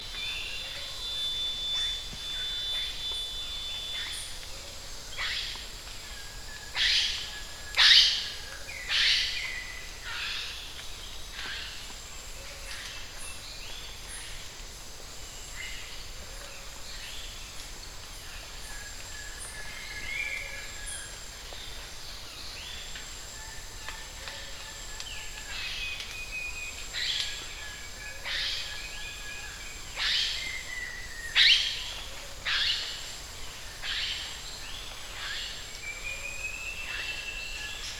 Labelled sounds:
Blue-headed Parrot (Pionus menstruus)
- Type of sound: flight call
- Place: Rio Cristalino Jungle Lodge, Mato Grosso, Brazil
- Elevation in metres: 200
- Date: 2005-07-21 10:30
- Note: ID certainty 90%. (Archiv. tape 372 side A track 39 seq. A)